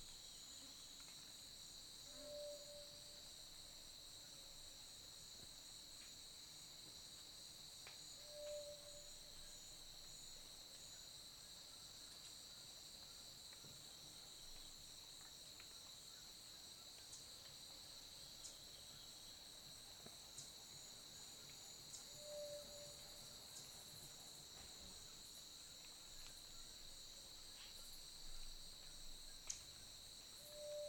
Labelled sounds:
Green Honeycreeper (Chlorophanes spiza)